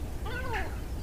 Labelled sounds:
European Herring Gull (Larus argentatus)
- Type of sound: call
- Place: 's-Gravenzande, Westland, Zuid-Holland, Netherlands
- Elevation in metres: 0
- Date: 2021-06-13 06:38